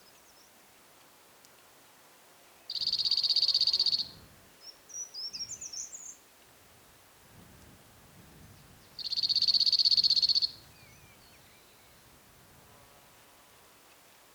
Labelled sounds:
Cirl Bunting (Emberiza cirlus)
- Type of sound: song